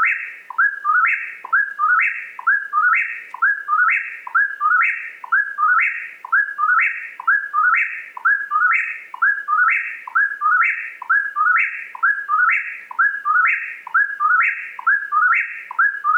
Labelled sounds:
Eastern Whip-poor-will (Antrostomus vociferus)
- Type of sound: song